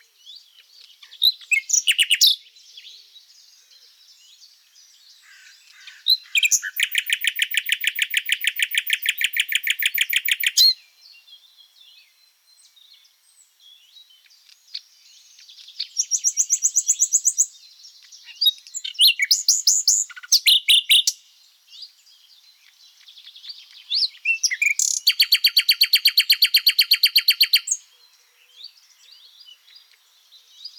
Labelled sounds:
Common Nightingale (Luscinia megarhynchos)
- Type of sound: song